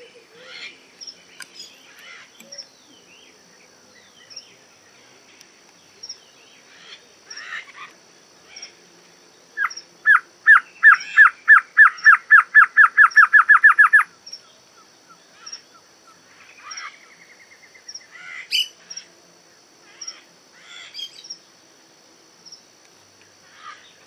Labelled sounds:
Glossy Antshrike (Sakesphorus luctuosus)
- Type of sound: song